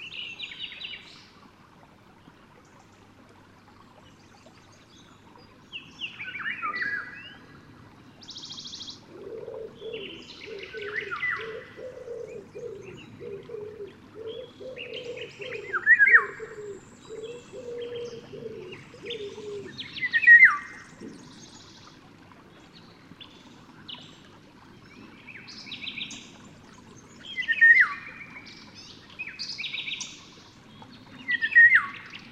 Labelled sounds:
Eurasian Golden Oriole (Oriolus oriolus)
- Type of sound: song